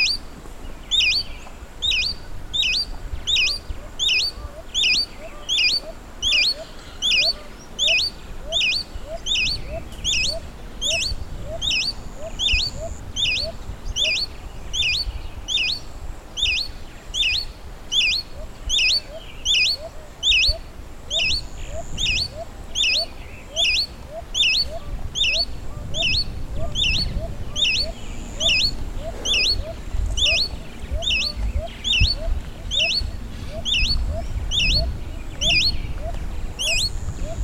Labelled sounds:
Cinereous Becard (Pachyramphus rufus)
- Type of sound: song